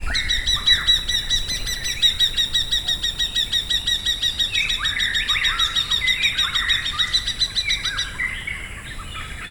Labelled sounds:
Heart-spotted Woodpecker (Hemicircus canente)
- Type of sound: call
- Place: Kaeng Krachen National Park, Khao Pakarang, KM 7-12, Phetchaburi, Thailand
- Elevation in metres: 340
- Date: 2017-02-05 17:30